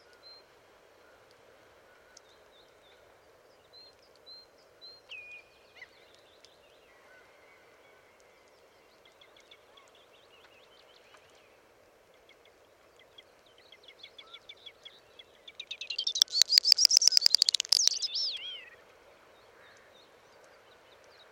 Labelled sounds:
Great Snipe (Gallinago media)